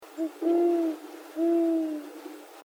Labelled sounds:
Great Horned Owl (Bubo virginianus)
- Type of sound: song
- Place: Cruzeta, State of Rio Grande do Norte, Brazil
- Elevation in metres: 600
- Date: 2018-11-02 18:00